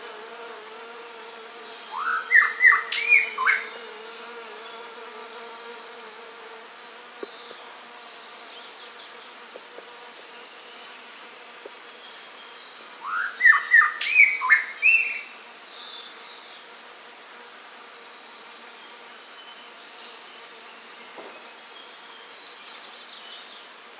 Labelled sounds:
Blue Mockingbird (Melanotis caerulescens)
- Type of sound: song
- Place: Km 260 on Hwy 16 to Yecora, Sonora, Mexico
- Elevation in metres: 1700
- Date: 2015-08-15 07:30
- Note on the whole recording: Very dense riparian scrub in an area of oak-pine woodland. High pass filter ran and amplified. Same individual as XC289180 and likely same individual as XC283784